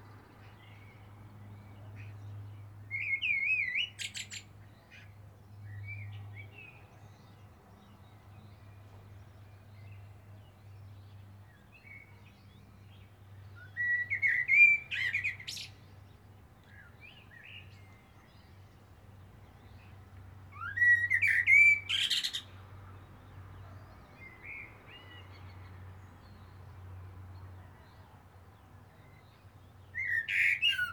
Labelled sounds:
Common Blackbird (Turdus merula)
- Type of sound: song